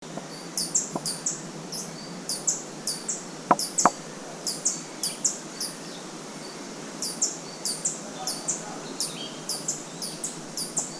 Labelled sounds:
Versicolored Emerald (Chrysuronia versicolor)
- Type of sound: song
- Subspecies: versicolor
- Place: São Miguel Arcanjo, São Paulo, Brazil
- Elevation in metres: 800
- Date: 2014-10-17 07:00
- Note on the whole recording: FCF01329 - Fonoteca Casa da Floresta